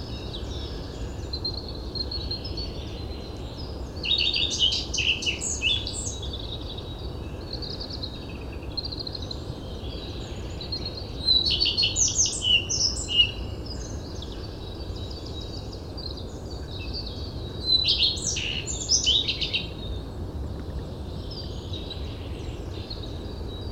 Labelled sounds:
Common Redstart (Phoenicurus phoenicurus)
- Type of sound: song